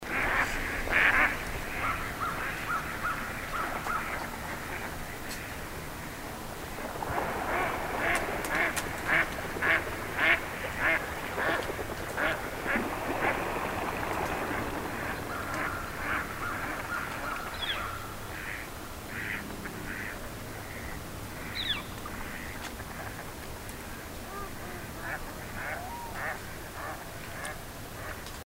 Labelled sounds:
Mallard (Anas platyrhynchos)
- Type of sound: flight call
- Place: Big Sandy Unit, Bennett's Creek Overlook 2, Tennessee, United States
- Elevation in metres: 100
- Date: 2011-11-11